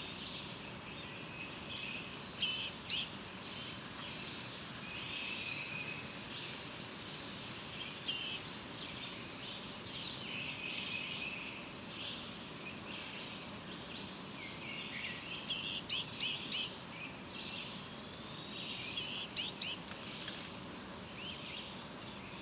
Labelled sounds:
Blue-grey Gnatcatcher (Polioptila caerulea)
- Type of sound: call